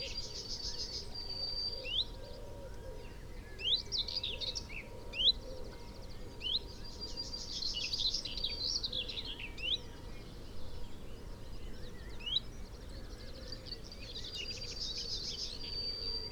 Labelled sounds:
Common Chiffchaff (Phylloscopus collybita)
- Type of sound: call